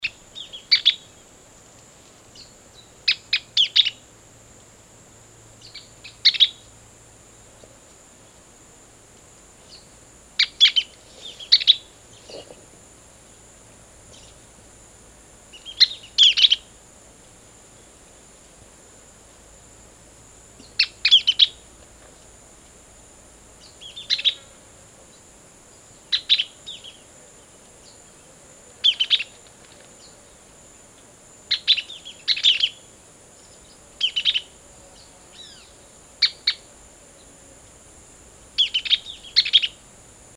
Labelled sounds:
Mouse-colored Tyrannulet (Phaeomyias murina)
- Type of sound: song
- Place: Humedal Caño Cantorhilus - San Jorge/Morelia, Caquetá, Colombia
- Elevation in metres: 240
- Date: 2021-12-12 11:00